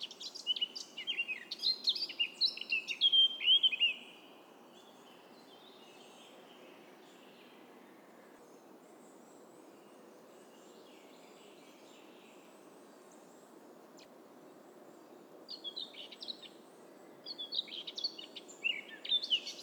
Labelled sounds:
Eurasian Blackcap (Sylvia atricapilla)